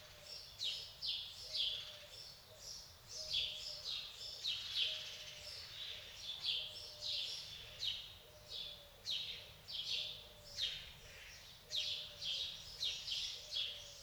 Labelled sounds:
House Sparrow (Passer domesticus)
- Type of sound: call